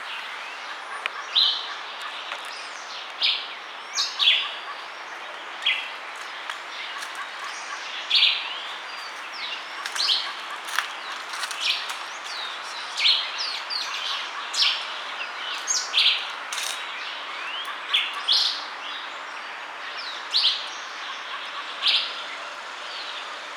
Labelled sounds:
Yellow-green Vireo (Vireo flavoviridis)
- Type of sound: song
- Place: Planes de Renderos, San Salvador Department, El Salvador
- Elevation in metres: 900
- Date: 2018-05-08 06:00